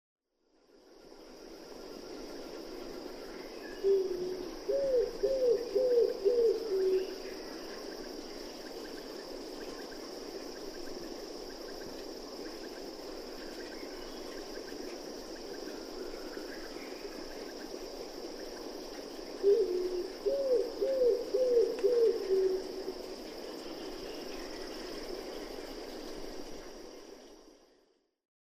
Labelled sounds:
Western Bronze-naped Pigeon (Columba iriditorques)
- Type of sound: song
- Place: Buhoma, Bwindi Impenetrable Forest, Uganda
- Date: 2022-06-25 16:00